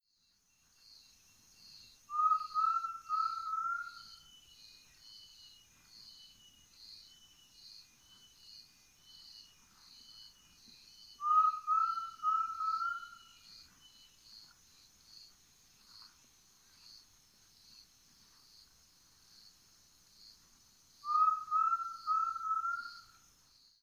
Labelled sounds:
Undulated Tinamou (Crypturellus undulatus)
- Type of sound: song
- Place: Reserva Natural del Bosque Mbaracayú, Paraguay
- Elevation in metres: 170
- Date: 2018-12-04 14:00